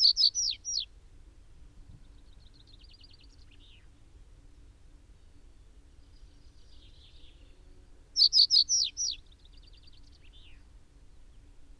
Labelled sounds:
Common Reed Bunting (Emberiza schoeniclus)
- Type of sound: song